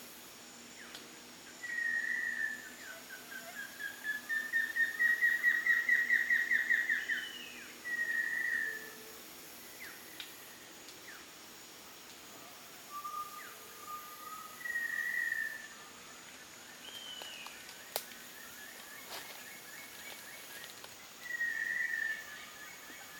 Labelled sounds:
Little Tinamou (Crypturellus soui)
- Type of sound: song